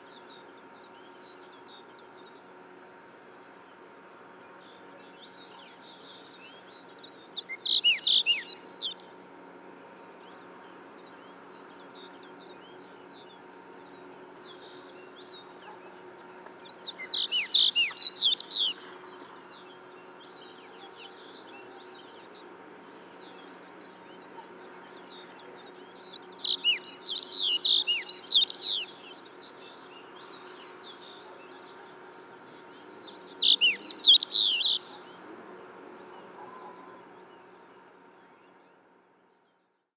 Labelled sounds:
Snow Bunting (Plectrophenax nivalis)
- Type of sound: song